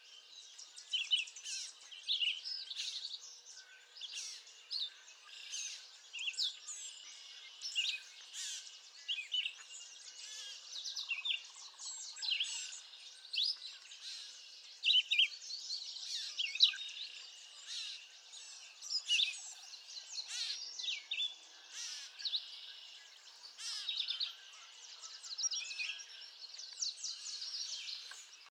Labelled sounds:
Red-eyed Vireo (Vireo olivaceus)
- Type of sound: song